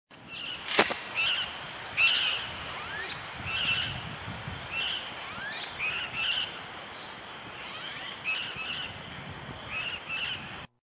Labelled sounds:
Golden-tailed Parrotlet (Touit surdus)
- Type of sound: flight call
- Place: Refúgio Ecológico Charles Darwin, Igarassu, Pernambuco, Brazil
- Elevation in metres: 30
- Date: 2004-05-16 07:30
- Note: edge of an atlantic forest fragment. Small flock